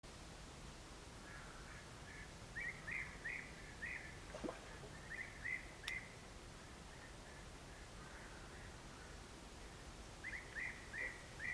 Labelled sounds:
European Bee-eater (Merops apiaster)
- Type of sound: flight call
- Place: Damchik, Kamyzyaksky District, Astrakhan Oblast, Russian Federation
- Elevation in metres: -30
- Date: 2021-09-29 08:00